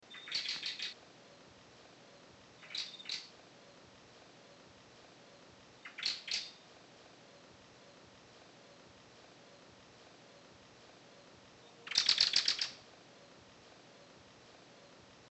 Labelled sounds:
Yemen Thrush (Turdus menachensis)
- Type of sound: call
- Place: Tanomah, Aseer Province, Saudi Arabia
- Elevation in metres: 2300
- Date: 2015-05-28 19:00